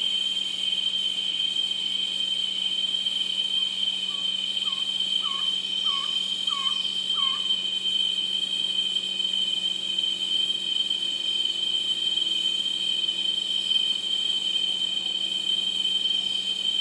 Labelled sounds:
Red-naped Trogon (Harpactes kasumba)
- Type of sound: song